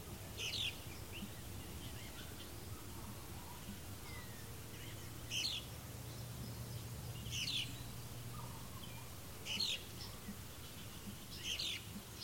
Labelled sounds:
Common Starling (Sturnus vulgaris)
- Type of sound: call